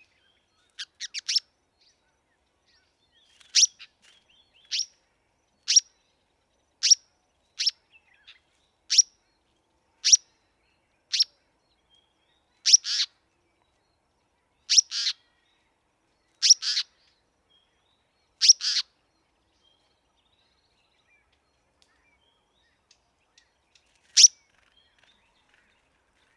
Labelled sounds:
African Paradise Flycatcher (Terpsiphone viridis)